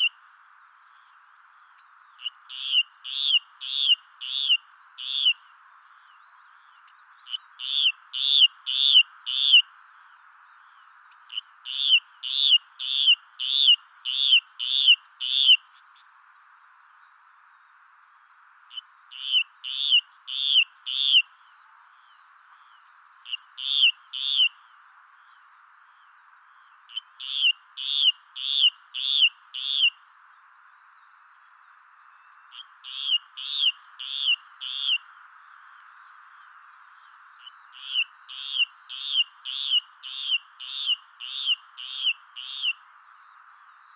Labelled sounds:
Javan Bush Warbler (Locustella montis)
- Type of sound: song